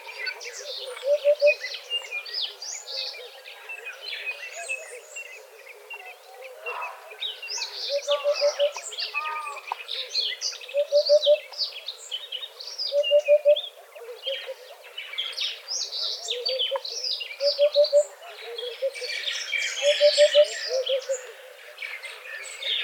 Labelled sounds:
African Hoopoe (Upupa africana)
- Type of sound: call
- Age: adult
- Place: Ditsobotla Local Municipality, Ngaka Modiri Molema, North West, South Africa
- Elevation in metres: 1500
- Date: 2020-08-21 08:00
- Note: Bird calling repeated deep notes from thorn trees